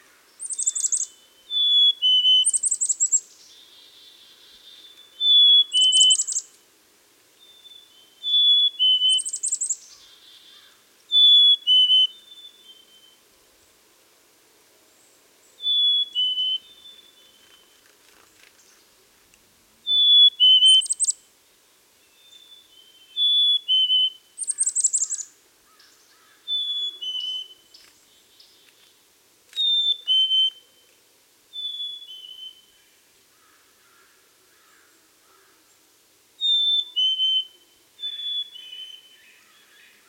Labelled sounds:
Black-capped Chickadee (Poecile atricapillus)